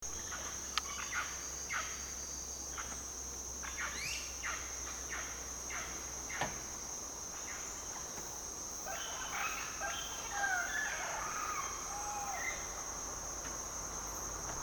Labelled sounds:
Northern Mealy Amazon (Amazona guatemalae)
- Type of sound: call
- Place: Tikal National Park, entrance road, Peten, Guatemala
- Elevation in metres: 240
- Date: 2016-12-17 17:00